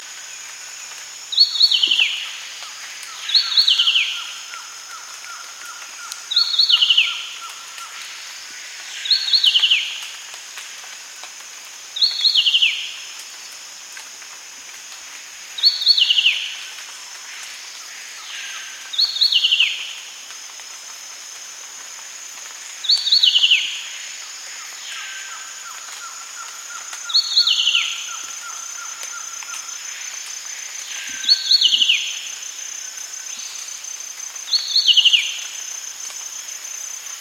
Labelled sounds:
White-breasted Wood Wren (Henicorhina leucosticta)
- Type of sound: song
- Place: 'piste Armontabo', piste de Saut Maripa, Saint-Georges, French Guiana
- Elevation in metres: 90
- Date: 2019-01-25 08:00